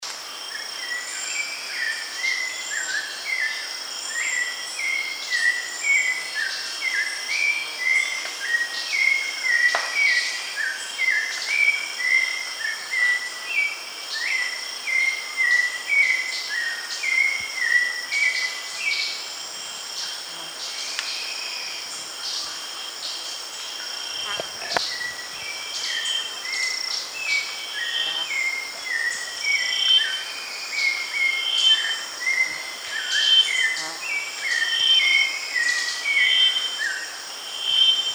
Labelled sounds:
Hauxwell's Thrush (Turdus hauxwelli)
- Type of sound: song
- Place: Cristalino Jungle Lodge, MT, Brazil
- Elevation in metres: 260
- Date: 2001-10-25 16:32
- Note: Pedras trail - humid forest